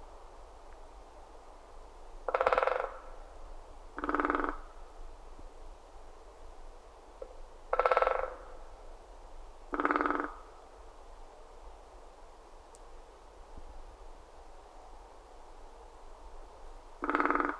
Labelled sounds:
Great Spotted Woodpecker (Dendrocopos major)